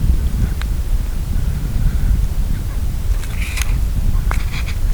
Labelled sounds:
Eastern Imperial Eagle (Aquila heliaca)
- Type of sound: call
- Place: Kyzylkol Lake, Kazakhstan
- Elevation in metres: 340
- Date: 2012-09-28 08:30
- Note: barking calls of two subadult birds (probably 4th cy) playing around